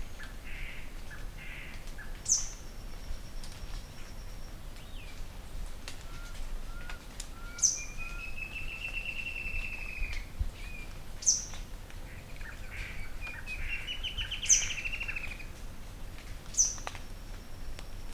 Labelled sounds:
Ornate Stipplethroat (Epinecrophylla ornata)